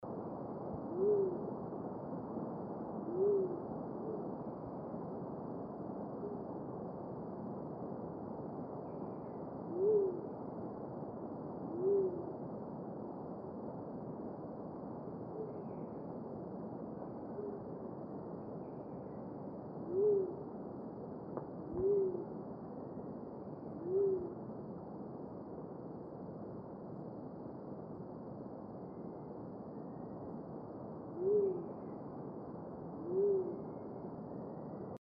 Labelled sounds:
Black-chinned Fruit Dove (Ptilinopus leclancheri)
- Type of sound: song
- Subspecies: leclancheri
- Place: Nug-As Forest, Alcoy, Cebu, Central Visayas, Philippines
- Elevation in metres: 750
- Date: 2020-03-03 07:30